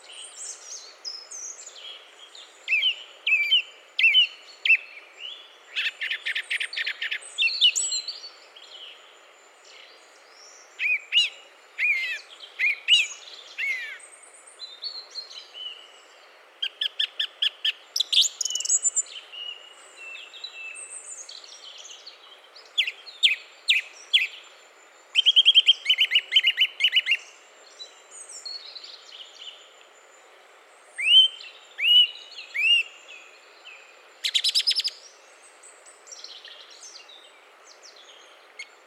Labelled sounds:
Song Thrush (Turdus philomelos)
- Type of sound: song